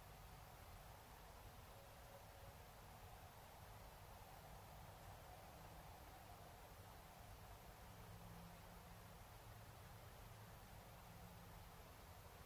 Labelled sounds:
Tawny Owl (Strix aluco)
- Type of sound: song